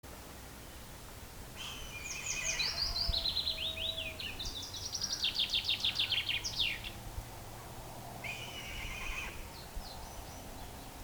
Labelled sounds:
Black Kite (Milvus migrans)
- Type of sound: flight call
- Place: Vorotynsky District, Nizhny Novgorod Oblast, Russian Federation
- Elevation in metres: 60
- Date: 2018-05-12 08:00